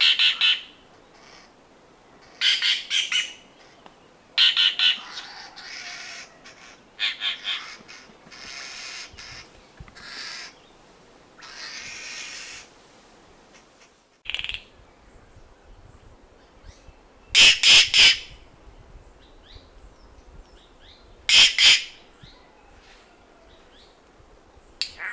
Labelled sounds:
Inca Jay (Cyanocorax yncas)